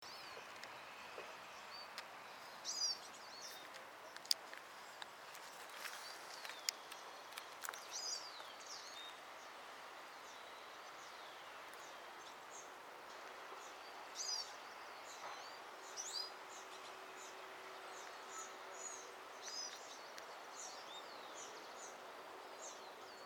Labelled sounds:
Yellow-bellied Siskin (Spinus xanthogastrus)
- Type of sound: call
- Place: Cundinamarca, Bogotá D.C., Parque La Florida, Colombia
- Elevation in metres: 2600
- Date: 2016-05-04 07:30